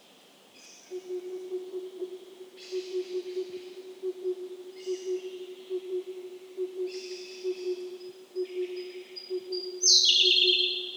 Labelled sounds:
Siberian Blue Robin (Larvivora cyane)
- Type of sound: song
- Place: Mirnoye, Turukhansky District, Krasnoyarsk Krai, Russian Federation
- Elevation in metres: 20
- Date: 2017-06-12 06:00